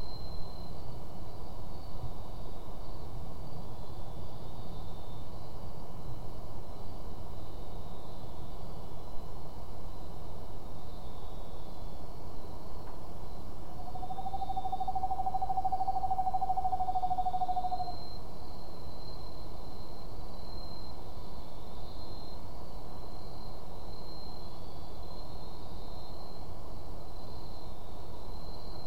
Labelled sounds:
Foothill Screech Owl (Megascops roraimae)